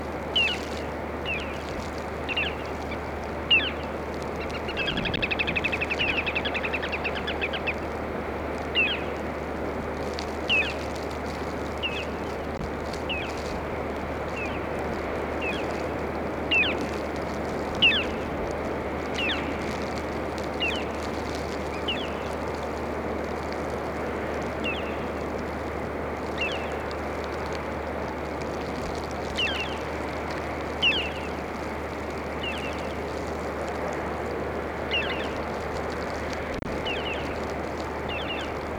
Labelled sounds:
Ruddy Turnstone (Arenaria interpres)
- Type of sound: nocturnal flight call
- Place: Île-de-Sein, Finistère, Bretagne, France
- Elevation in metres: 0
- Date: 2020-09-04 01:00